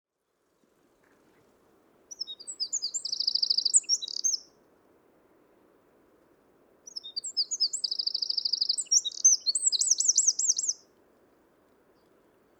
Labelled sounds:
Eurasian Wren (Troglodytes troglodytes)
- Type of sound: song
- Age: adult
- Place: Helgøya, Ringsaker, Hedmark, Norway
- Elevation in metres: 280
- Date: 2019-04-09 11:26